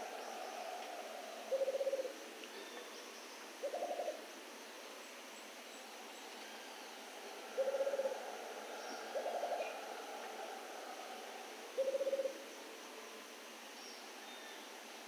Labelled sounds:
Rufous-capped Motmot (Baryphthengus ruficapillus)
- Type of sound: song